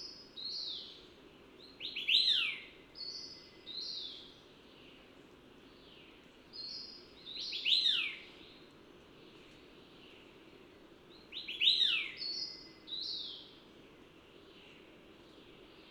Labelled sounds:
White-eared Sibia (Heterophasia auricularis)
- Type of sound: song